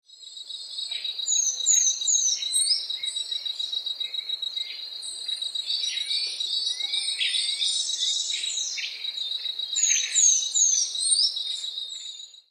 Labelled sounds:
Chestnut-headed Tanager (Thlypopsis pyrrhocoma)
- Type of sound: song
- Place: Campo Belo do Sul - Santa Catarina State, Brazil
- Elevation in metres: 1017
- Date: 2011-12-11 09:04